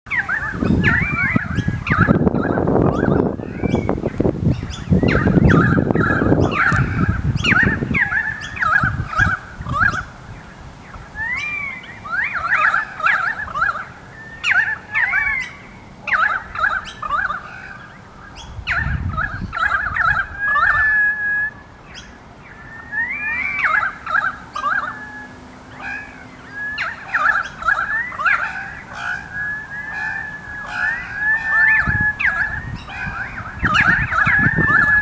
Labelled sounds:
Pied Currawong (Strepera graculina)
- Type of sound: song
- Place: Riordan Street Park, Fadden, Australian Capital Territory, Australia
- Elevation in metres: 650
- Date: 2015-02-05 18:51
- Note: 25+ currawongs in euchalyptus